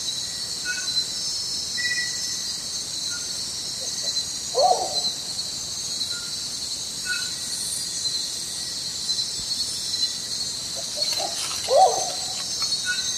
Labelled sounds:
Black-banded Owl (Strix huhula)